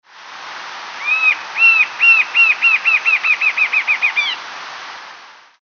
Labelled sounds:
Rufous-capped Antshrike (Thamnophilus ruficapillus)
- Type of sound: song
- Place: Serrania de Los Caracoles, Maldonado, Uruguay
- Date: 2003-08-16